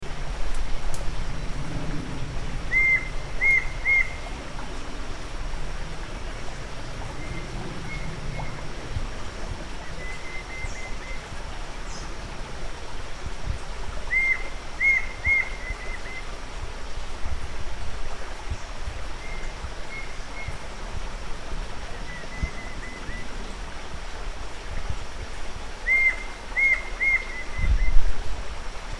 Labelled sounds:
White-bellied Antpitta (Grallaria hypoleuca)
- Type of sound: song
- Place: Colombia Finca Costa Rica, Amalfi, Antioquia, Colombia
- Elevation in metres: 1800
- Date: 2008-02-07 15:45